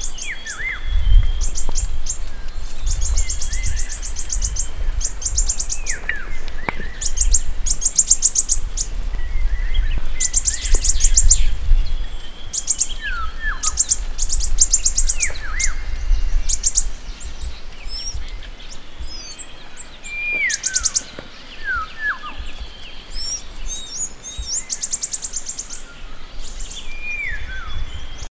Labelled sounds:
Mrs. Gould's Sunbird (Aethopyga gouldiae)
- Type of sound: call